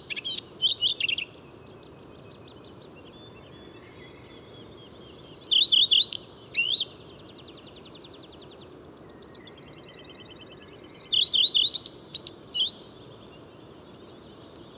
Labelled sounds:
Common Redstart (Phoenicurus phoenicurus)
- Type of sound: song